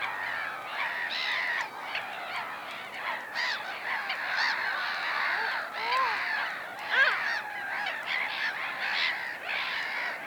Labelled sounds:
Gull at